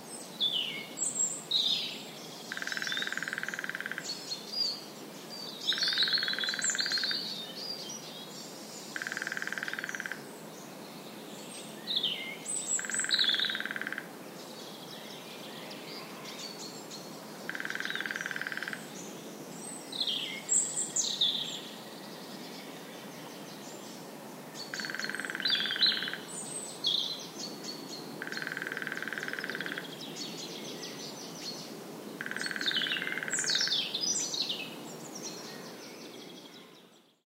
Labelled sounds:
Lesser Spotted Woodpecker (Dryobates minor)
- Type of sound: Drumming